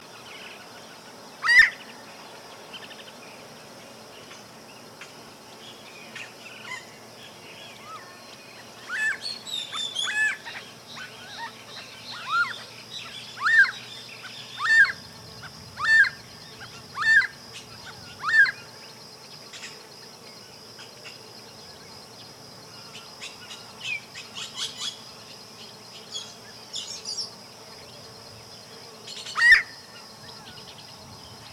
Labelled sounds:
Elegant Quail (Callipepla douglasii)
- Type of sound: song
- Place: San Blas area, Nayarit, Mexico
- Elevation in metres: 0
- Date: 2002-04-02 08:00
- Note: ID certainty 100%. (Archiv. tape 145 side B track 4 seq. C)